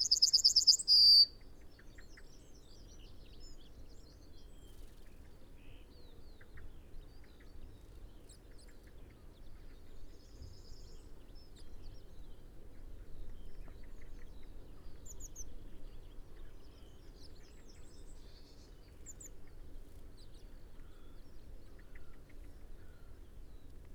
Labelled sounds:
Yellowhammer (Emberiza citrinella)
- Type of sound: song